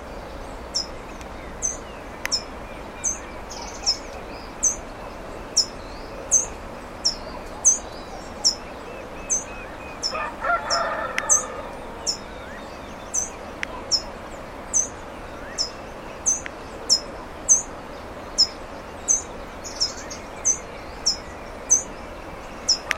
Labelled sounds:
Buff-throated Warbling Finch (Microspingus lateralis)
- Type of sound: song